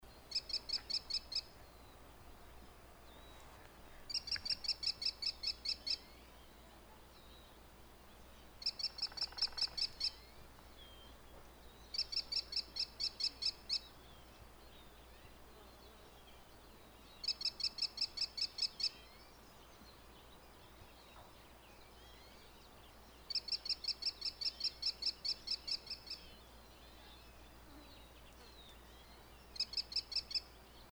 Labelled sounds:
American Kestrel (Falco sparverius)
- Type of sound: call
- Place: Meling Ranch, Sierra San Pedro Martir, Baja California, Mexico
- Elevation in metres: 600
- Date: 2010-09-26